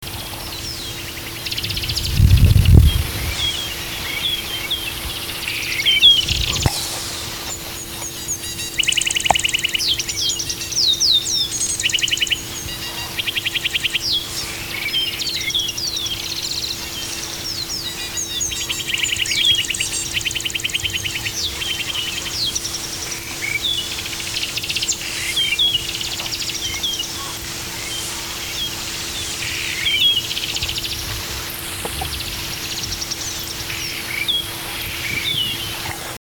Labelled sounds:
Black-and-white Seedeater (Sporophila luctuosa)
- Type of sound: song
- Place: Sozoranga, Loja, Ecuador
- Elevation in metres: 2400
- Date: 2001-05-24 14:30